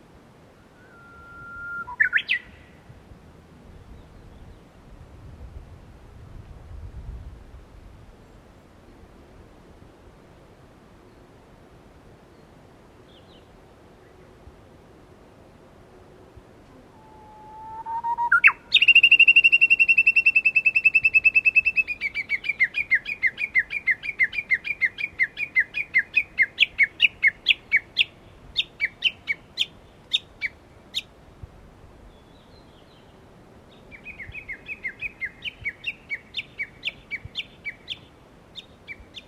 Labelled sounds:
Japanese Bush Warbler (Horornis diphone)
- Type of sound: song